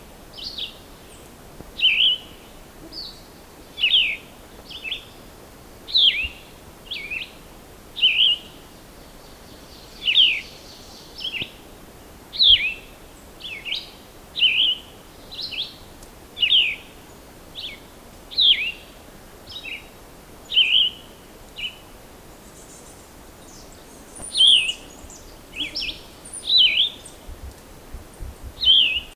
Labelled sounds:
Yellow-throated Vireo (Vireo flavifrons)
- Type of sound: song